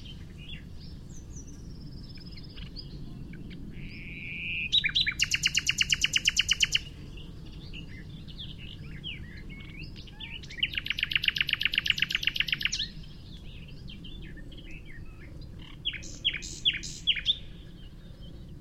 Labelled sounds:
Common Nightingale (Luscinia megarhynchos)
- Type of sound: song